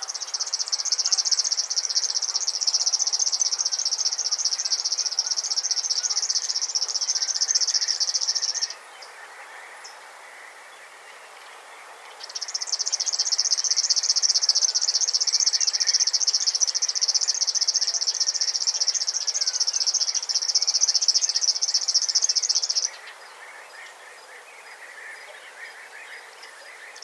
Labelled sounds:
River Warbler (Locustella fluviatilis)
- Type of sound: song